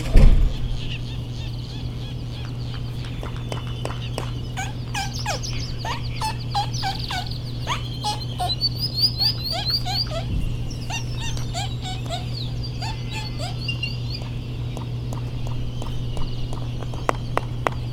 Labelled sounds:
Laysan Albatross (Phoebastria immutabilis)